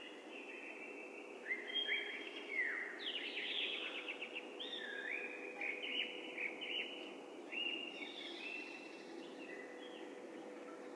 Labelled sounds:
Chinese Blackbird (Turdus mandarinus)
- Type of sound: dawn song